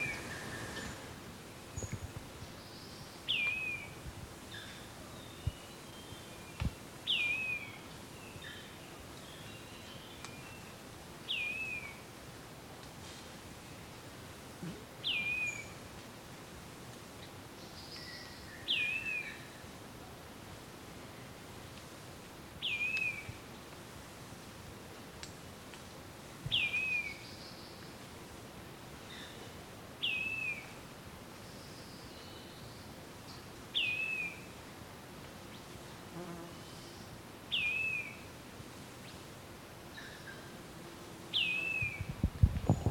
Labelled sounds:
Rufous-sided Honeyeater (Ptiloprora erythropleura)
- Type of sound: song
- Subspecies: erythropleura
- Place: Japan Camp, Arfak Mts., Vogelkop, Papua, Indonesia